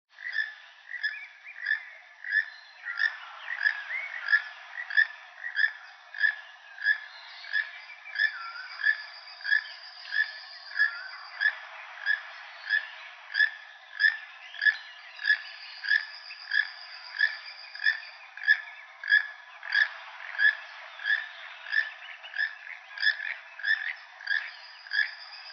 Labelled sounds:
Keel-billed Toucan (Ramphastos sulfuratus)
- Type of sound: call
- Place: Ecoparque Los Besotes, Valledupar, Cesar, Colombia
- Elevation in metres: 900
- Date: 2008-04-21 16:11